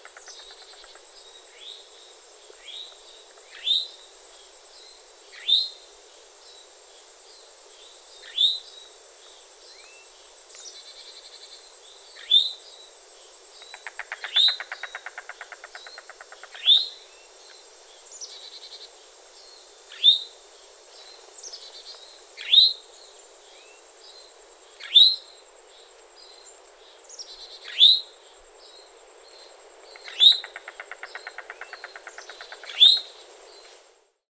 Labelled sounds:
Yellow-billed Cuckoo (Coccyzus americanus)
- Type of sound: call